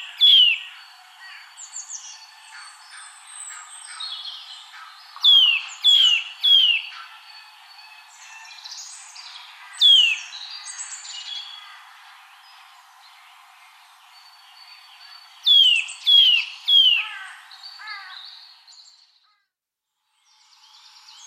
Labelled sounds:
Eurasian Nuthatch (Sitta europaea)